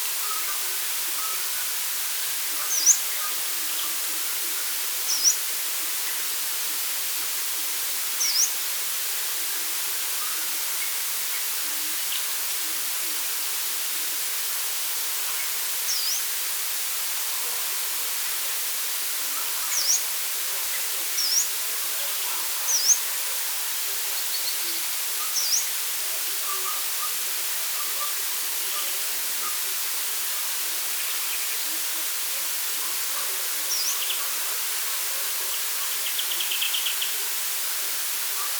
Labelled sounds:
Yellow-browed Warbler (Phylloscopus inornatus)
- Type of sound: call
- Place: Straumsbukta SNI, Norway
- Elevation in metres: 10
- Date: 2022-09-25 08:00
- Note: Zoom F3 em-66 em 272 Droprig